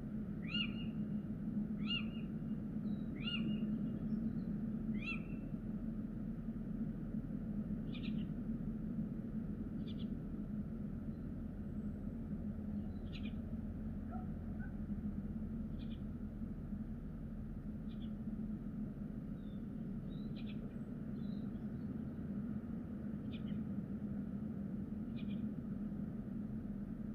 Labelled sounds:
Little Owl (Athene noctua)